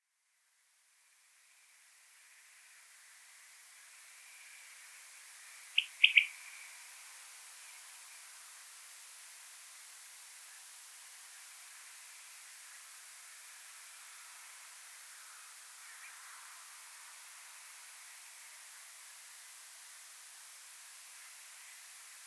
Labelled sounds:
Common Quail (Coturnix coturnix)
- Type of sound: flight call, nocturnal flight call
- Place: Arnhem, Arnhem, Gelderland, Netherlands
- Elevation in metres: 10
- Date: 2019-06-07 01:27